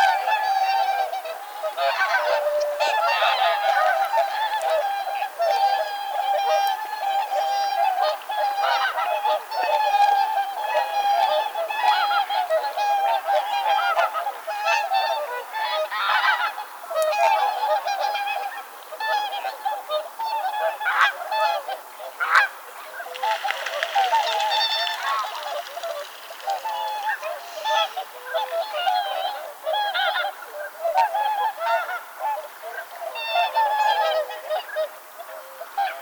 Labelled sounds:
Whooper Swan (Cygnus cygnus)